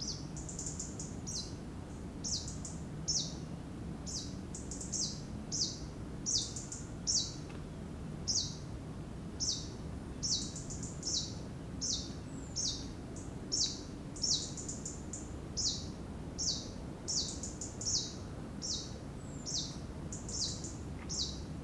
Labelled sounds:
Greenish Warbler (Phylloscopus trochiloides)
- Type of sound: call